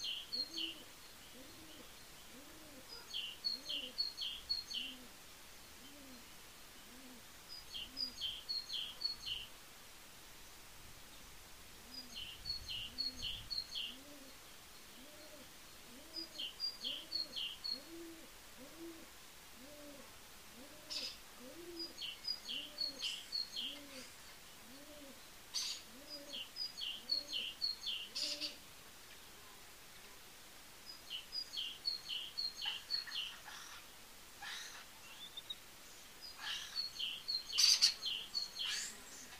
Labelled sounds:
Great Tit (Parus major)
- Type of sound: song